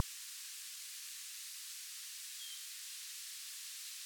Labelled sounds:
European Golden Plover (Pluvialis apricaria)
- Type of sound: flight call
- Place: Maarn, Utrechtse Heuvelrug, Utrecht, Netherlands
- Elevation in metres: 10
- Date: 2018-10-28 04:30